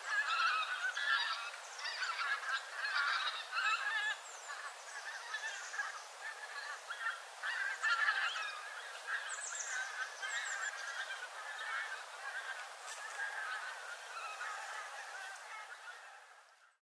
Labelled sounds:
Tundra Bean Goose (Anser serrirostris)
- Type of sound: flight call